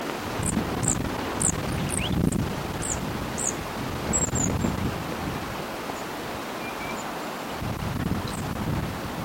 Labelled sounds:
Mallee Emu-wren (Stipiturus mallee)
- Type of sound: call
- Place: Victoria; Hatta-Kulkyne National Park, N, Australia
- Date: 2000-01-04
- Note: Previously published on AVoCet as AV5638. Certainty: 100%. ID determined by: not specifically indicated; recordist normally sees birds recorded and indicates if any question; matches FGAB. GPS: GeoHack. very high-pitched call and a few other quieter notes